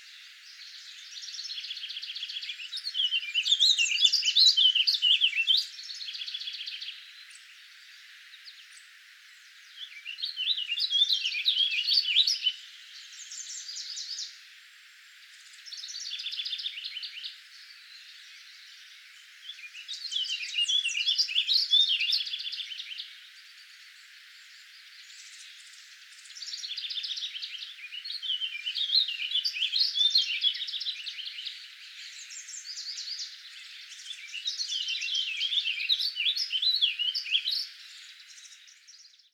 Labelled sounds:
Warbling Vireo (Vireo gilvus)
- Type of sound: song